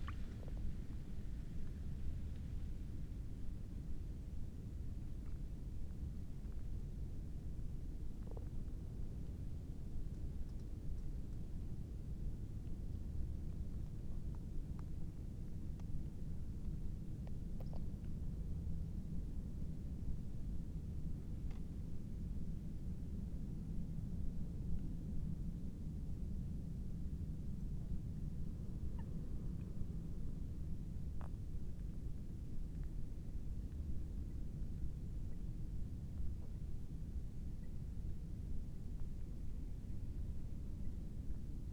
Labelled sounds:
Common Frog (Rana temporaria)
- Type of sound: advertisement call